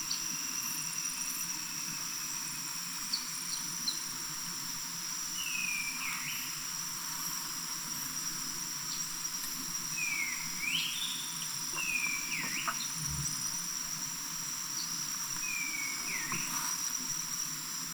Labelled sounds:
Varzea Schiffornis (Schiffornis major)
- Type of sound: song